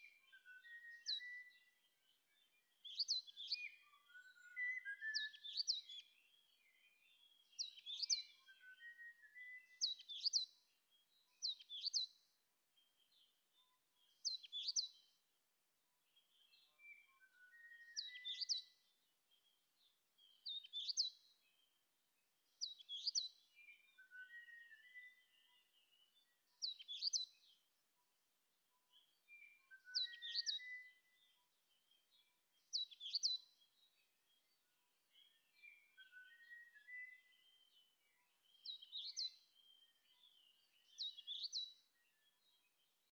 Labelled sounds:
Yellow-bellied Tit (Pardaliparus venustulus)
- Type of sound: song